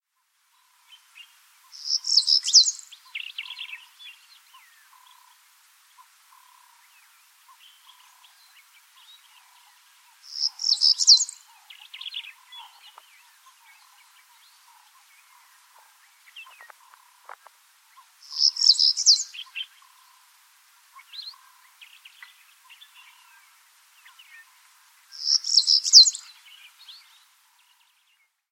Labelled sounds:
Cinnamon-breasted Bunting (Emberiza tahapisi)
- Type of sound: song
- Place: Camdeboo Conservancy near Graaff Reinet, Eastern Cape, South Africa
- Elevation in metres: 800
- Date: 2017-09-13 09:12
- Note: Calling from a low bush in a rocky valley